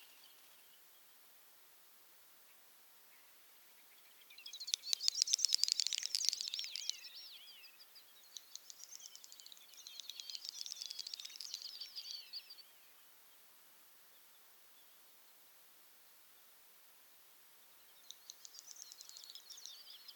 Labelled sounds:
Great Snipe (Gallinago media)
- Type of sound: song